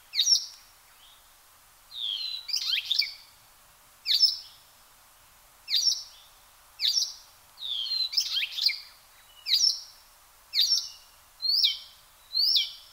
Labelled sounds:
Blyth's Reed Warbler (Acrocephalus dumetorum)